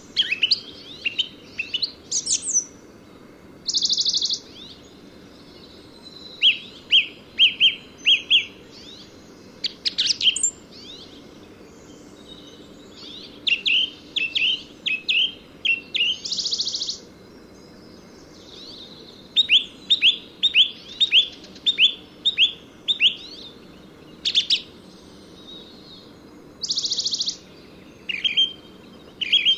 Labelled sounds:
Song Thrush (Turdus philomelos)
- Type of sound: song